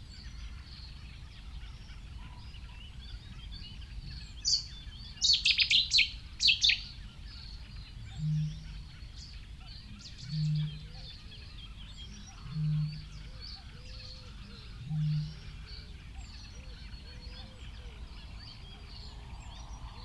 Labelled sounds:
Eurasian Bittern (Botaurus stellaris)
- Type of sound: song